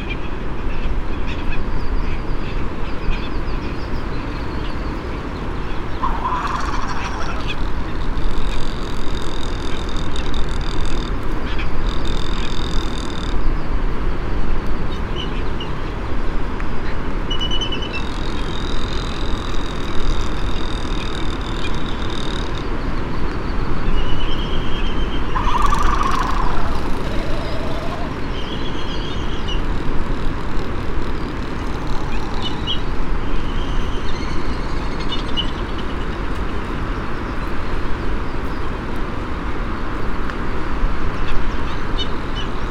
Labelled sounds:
Great Frigatebird (Fregata minor)